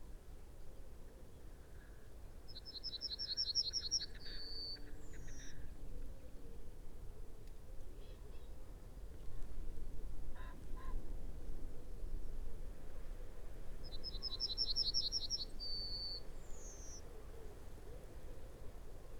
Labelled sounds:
Yellowhammer (Emberiza citrinella)